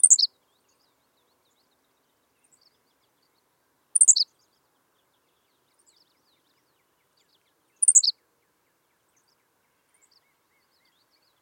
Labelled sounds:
Henslow's Sparrow (Centronyx henslowii)
- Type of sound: song